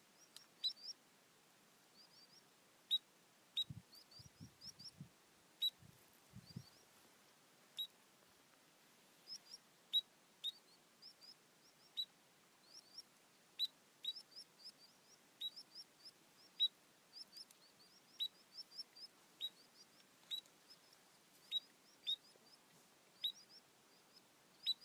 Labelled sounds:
Spotted Sandpiper (Actitis macularius)